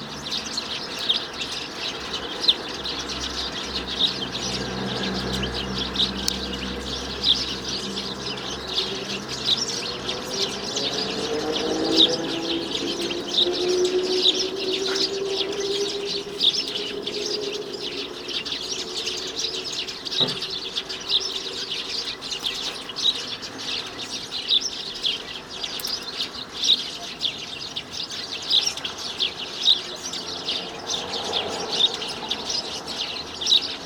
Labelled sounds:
Eurasian Tree Sparrow (Passer montanus)